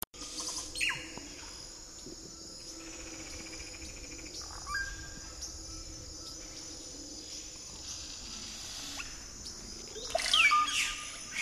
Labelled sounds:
Yellow-rumped Cacique (Cacicus cela)
- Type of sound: call
- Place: Peru Explorer's Inn, Tambopata, Peru
- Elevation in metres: 100